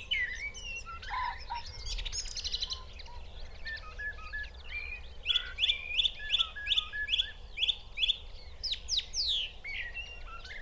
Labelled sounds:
Song Thrush (Turdus philomelos)
- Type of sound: song